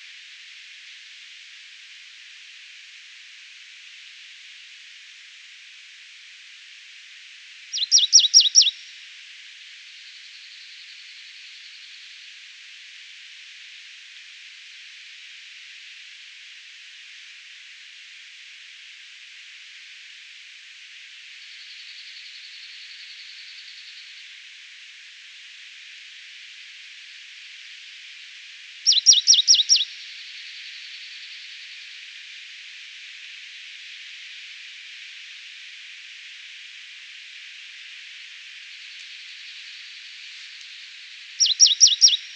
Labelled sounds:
Dusky Warbler (Phylloscopus fuscatus)
- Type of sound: song